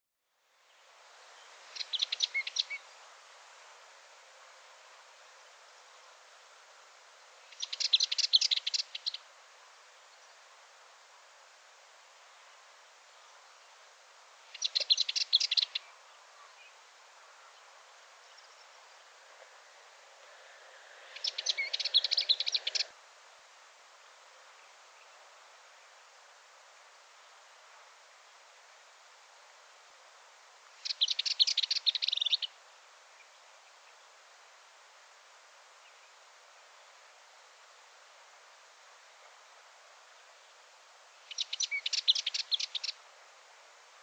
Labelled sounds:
Rüppell's Warbler (Curruca ruppeli)
- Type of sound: song
- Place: Lesvos, Northern Aegean, Decentralized Administration of the Aegean, Greece
- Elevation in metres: 20
- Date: 2016-05-18 06:30
- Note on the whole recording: Male, some filtering